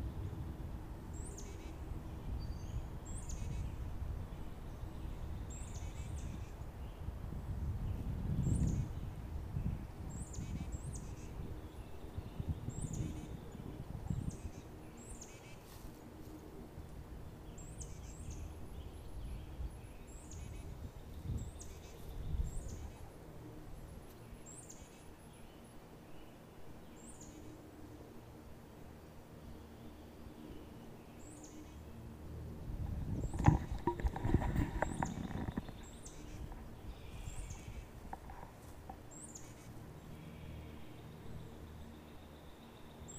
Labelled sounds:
Tufted Titmouse (Baeolophus bicolor)
- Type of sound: call